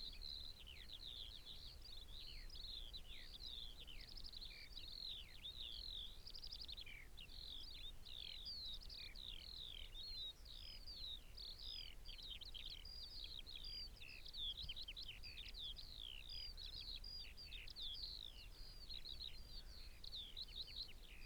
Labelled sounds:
Eurasian Skylark (Alauda arvensis)
- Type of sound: song